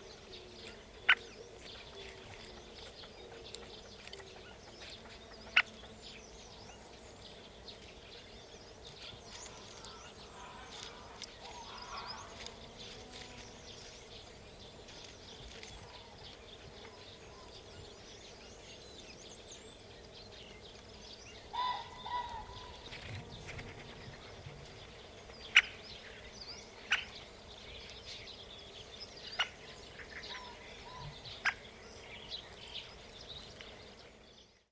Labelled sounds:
White-backed Woodpecker (Dendrocopos leucotos)
- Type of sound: call